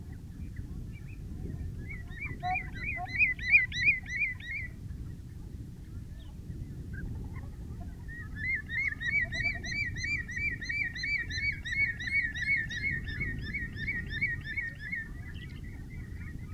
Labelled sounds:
Common Redshank (Tringa totanus)
- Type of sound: song
- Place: Oldzeyte, O'lziit, Ovorkhangai, Mongolia
- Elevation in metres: 1700
- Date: 2023-05-28 21:20